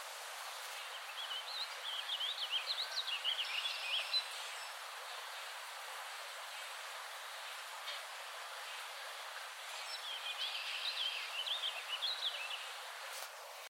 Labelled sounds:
Warbling Vireo (Vireo gilvus)
- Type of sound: song
- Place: Vienna (near North Bay), Oneida County, New York, United States
- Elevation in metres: 130
- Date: 2019-05-30 16:30
- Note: Audio filtered and amplified Semi-rural, streamside habitat